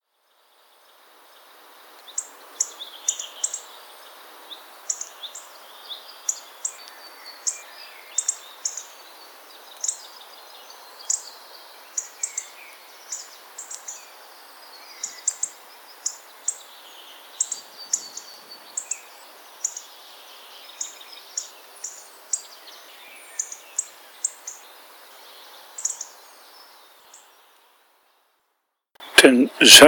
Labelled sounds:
Hawfinch (Coccothraustes coccothraustes)
- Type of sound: song
- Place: Epe, Epe, Gelderland, Netherlands
- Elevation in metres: 30
- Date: 2017-05-03 06:57
- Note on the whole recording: Loud and Clear. Most likely two conflicting males